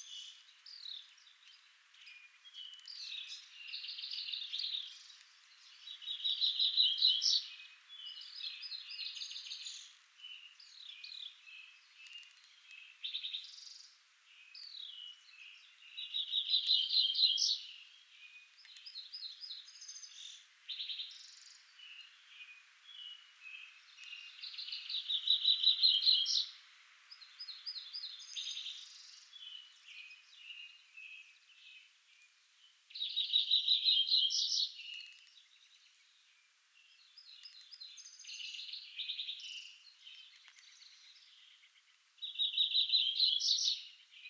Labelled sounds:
Audubon's Warbler (Setophaga auduboni)
- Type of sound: song